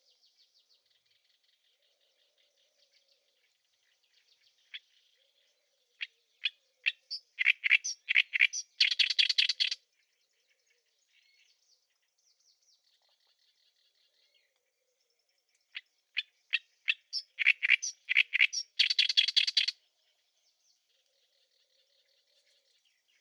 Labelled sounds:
Oriental Reed Warbler (Acrocephalus orientalis)
- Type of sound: song